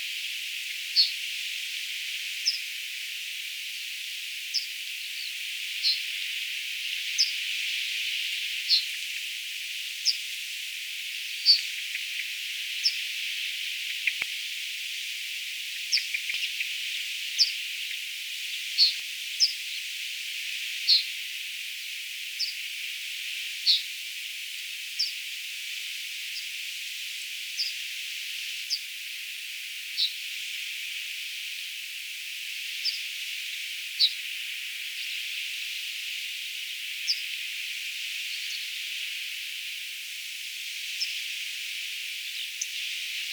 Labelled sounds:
Yellowhammer (Emberiza citrinella)
- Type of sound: call